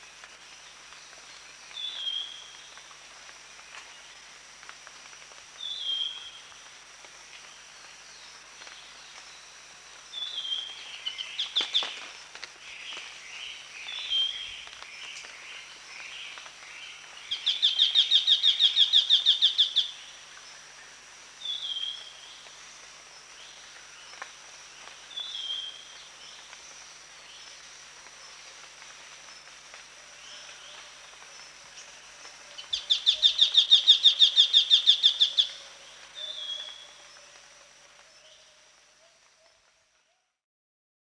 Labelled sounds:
Scaly-crowned Babbler (Malacopteron cinereum)
- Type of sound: song